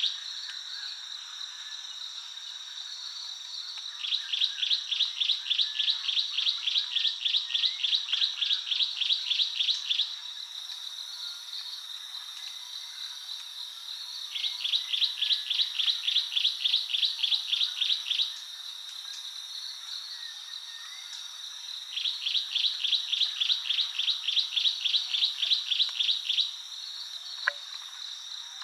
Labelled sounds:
Buff-throated Apalis (Apalis rufogularis)
- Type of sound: song